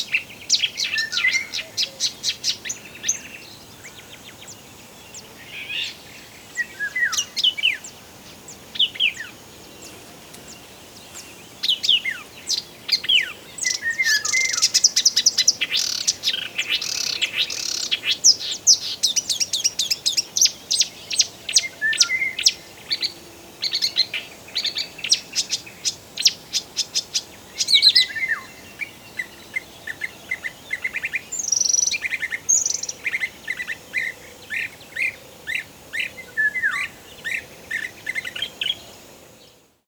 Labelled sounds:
Marsh Warbler (Acrocephalus palustris)
- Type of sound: song